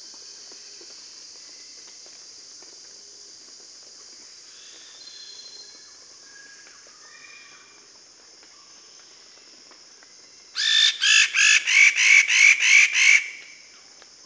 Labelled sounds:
Standardwing (Semioptera wallacii)
- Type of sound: song